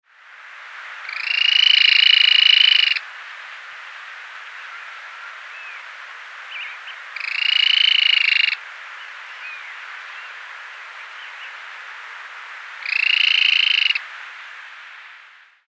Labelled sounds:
Des Murs's Wiretail (Sylviorthorhynchus desmurii)
- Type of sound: song
- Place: Puerto Varas, X Region, Chile
- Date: 1999-01-06